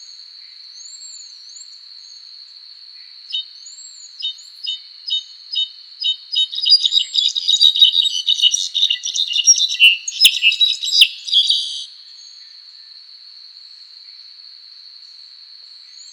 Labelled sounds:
Azure-rumped Tanager (Poecilostreptus cabanisi)